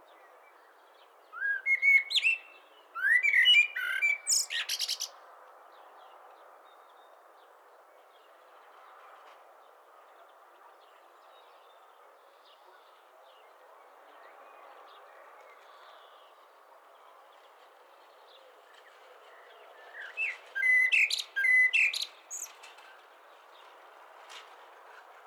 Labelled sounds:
Common Blackbird (Turdus merula)
- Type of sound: song